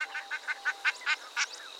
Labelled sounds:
Common Shelduck (Tadorna tadorna)
- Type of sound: flight call
- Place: Observatoire de la Réserve Naturelle de l'Estuaire de la Seine (near Gonfreville-l'Orcher), Seine-Maritime, Normandie, France
- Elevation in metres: 10
- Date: 2022-04-25 21:00